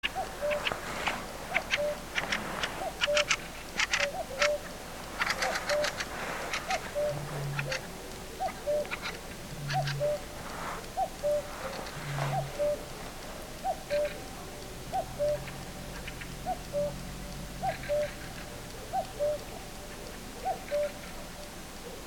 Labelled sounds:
Fieldfare (Turdus pilaris)
- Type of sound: call
- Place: Khonuu, Momskiy Natsional'nyy Ulus, Respublika Sakha (Yakutiya), Russian Federation
- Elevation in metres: 200
- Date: 2021-06-04 23:30